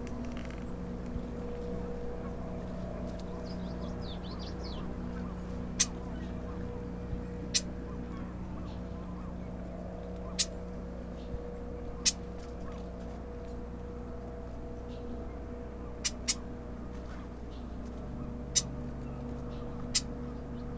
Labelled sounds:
Marsh Wren (Cistothorus palustris)
- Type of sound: juvenile male Recorded on a Marantz PMD661 recorder using a Sennheiser ME66 microphone. playback-used:no